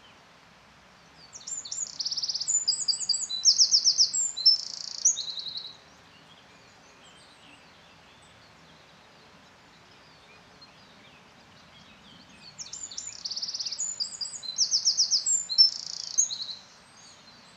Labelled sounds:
Eurasian Wren (Troglodytes troglodytes)
- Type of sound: song